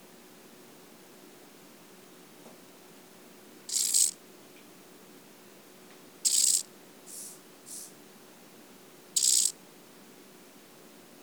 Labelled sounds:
Field Grasshopper (Chorthippus brunneus)
- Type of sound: calling song